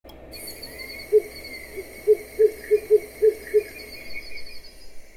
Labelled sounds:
Mottled Owl (Strix virgata)
- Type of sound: alarm call
- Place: Brasilia, Federal District, Brazil
- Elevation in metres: 950
- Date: 2022-04-10 04:30